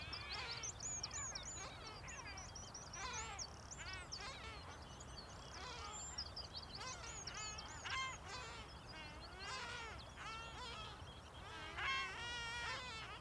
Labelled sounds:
Lesser Black-backed Gull (Larus fuscus)